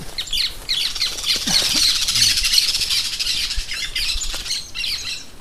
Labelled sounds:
Yellow-chevroned Parakeet (Brotogeris chiriri)
- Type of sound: song
- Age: adult
- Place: Fazenda São Miguel, Itajá, Goiás, Brazil
- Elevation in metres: 550
- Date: 2024-01-18 13:36
- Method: in the hand